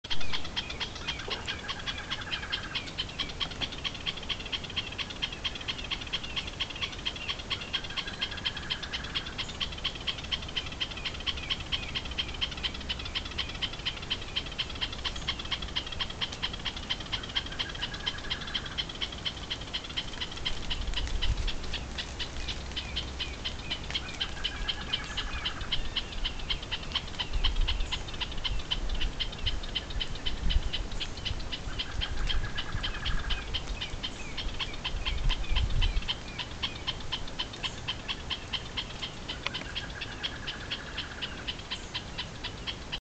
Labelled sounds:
Bahia Spinetail (Synallaxis cinerea)
- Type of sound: song
- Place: Poções, Bahia, Brazil
- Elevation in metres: 1000
- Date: 2016-07-19 07:00